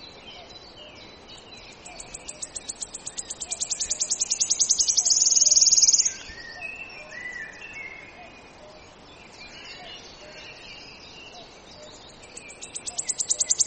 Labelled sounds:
Wood Warbler (Phylloscopus sibilatrix)
- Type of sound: song